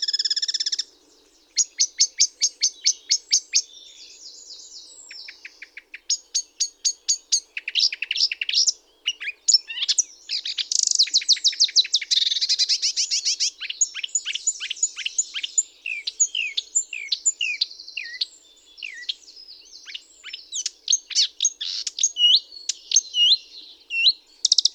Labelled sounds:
Marsh Warbler (Acrocephalus palustris)
- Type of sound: song